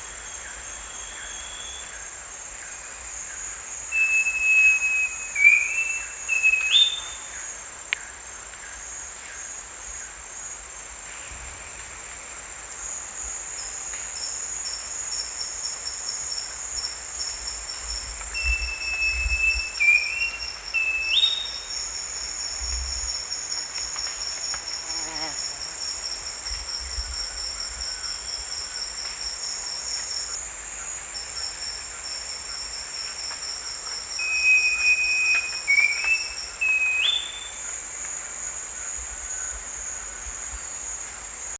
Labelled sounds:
Brown-winged Schiffornis (Schiffornis turdina)
- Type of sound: song